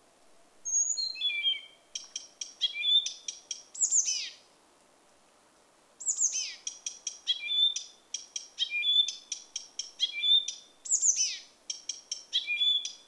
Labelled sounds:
Blyth's Reed Warbler (Acrocephalus dumetorum)